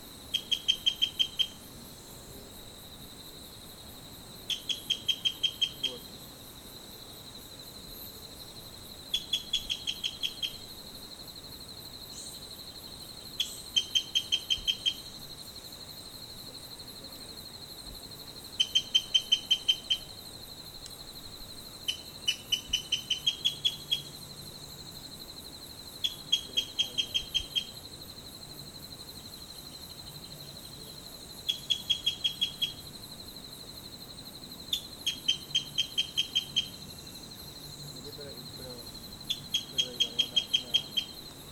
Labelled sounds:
Scale-crested Pygmy Tyrant (Lophotriccus pileatus)
- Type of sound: call
- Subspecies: squamaecrista
- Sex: female, male
- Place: Tibacuy, Cundinamarca, Colombia
- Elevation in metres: 1800
- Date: 2019-05-19 12:41
- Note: Bushy habitat with thin sticks. A pair of bird calling